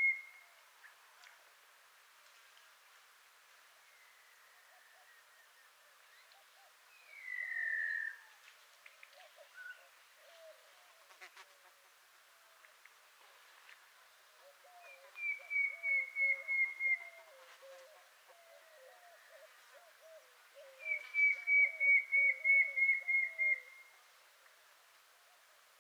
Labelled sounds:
Montezuma Quail (Cyrtonyx montezumae)
- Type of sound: duet